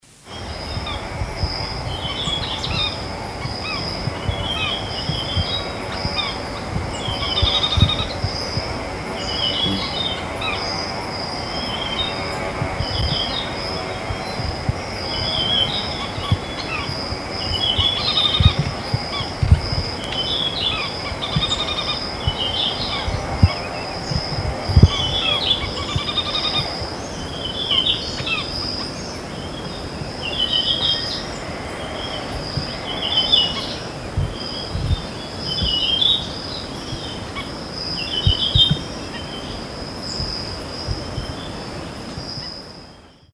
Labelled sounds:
Chestnut-breasted Chlorophonia (Chlorophonia pyrrhophrys)
- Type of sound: song
- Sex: male
- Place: Carchi: Chilma, Ecuador
- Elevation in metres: 2305
- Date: 2002-03-06 13:20